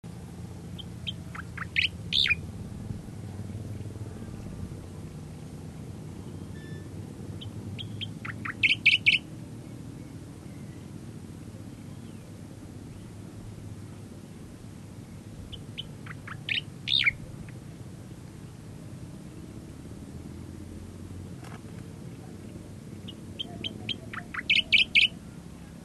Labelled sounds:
Striated Grassbird (Megalurus palustris)
- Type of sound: song
- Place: Kaligua, Kabupaten Brebes, Jawa Tengah, Indonesia
- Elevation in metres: 1500
- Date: 2016-09-17 08:00